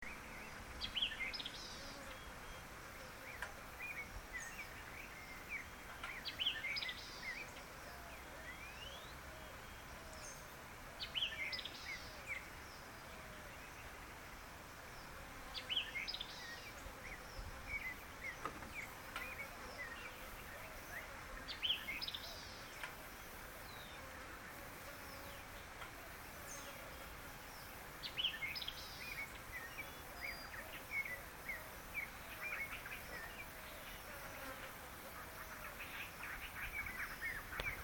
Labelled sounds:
White-eyed Vireo (Vireo griseus)
- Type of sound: song
- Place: Rio Yeguare south of Zamorano campus, San Antonio de Oriente, Departamento de Francisco Morazán, Honduras
- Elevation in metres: 750
- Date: 2017-06-15 07:00